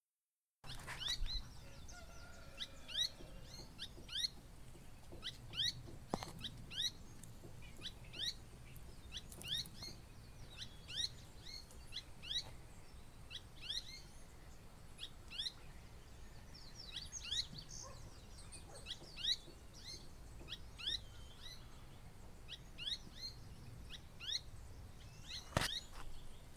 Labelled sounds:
Azara's Spinetail (Synallaxis azarae)
- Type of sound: song
- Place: Reserva La Romera, Sabaneta, Antioquia, Colombia
- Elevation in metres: 1800
- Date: 2013-11-16 06:45